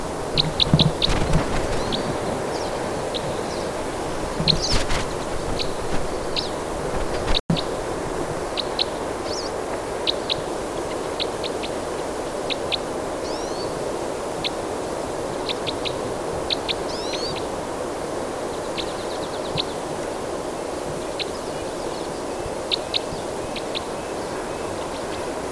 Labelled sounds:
Red Crossbill (Loxia curvirostra)
- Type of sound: flight call
- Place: Watch Lake Road, near Lone Butte, Cariboo, British Columbia, Canada
- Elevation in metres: 1100
- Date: 2019-04-01 13:18
- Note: Recorded in an area with Douglas fir, a clearing, and in an area that had been logged within the last decade or so. Equpment: Sony PCM-M10 recorder, a Sennheiser ME62 microphone, and a Telinga 22 inch parabolic dish hand-held